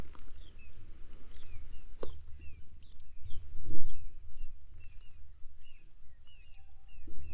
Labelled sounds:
Olive-backed Pipit (Anthus hodgsoni)
- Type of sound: flight call
- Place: Lamaiin Hiid, Saixan-Ovoo, Dundgovi, Mongolia
- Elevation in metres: 1300
- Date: 2023-05-26 06:43